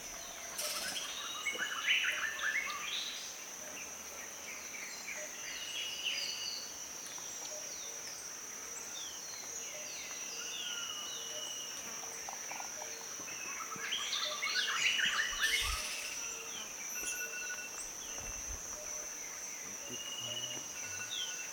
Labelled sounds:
Pink-footed Puffback (Dryoscopus angolensis)
- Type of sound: masl approx
- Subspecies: nandensis
- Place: Kakamega Forest, Kenya
- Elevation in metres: 1600
- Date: 2023-04-12 07:30